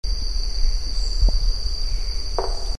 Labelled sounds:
Robust Woodpecker (Campephilus robustus)
- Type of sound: contact drum
- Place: PROCOSARA, PN San Rafael, Paraguay
- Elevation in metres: 300
- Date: 2007-03-22